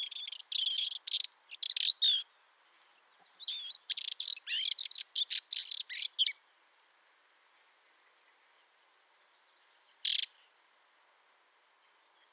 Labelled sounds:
Moltoni's Warbler (Curruca subalpina)